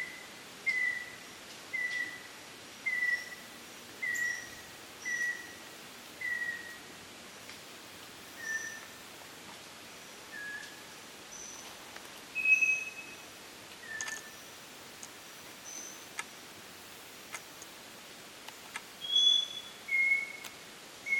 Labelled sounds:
Southern Nightingale-Wren (Microcerculus marginatus)
- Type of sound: song